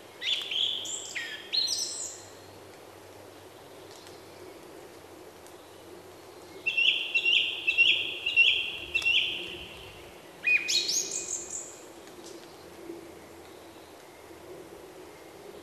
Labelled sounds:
Song Thrush (Turdus philomelos)
- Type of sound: song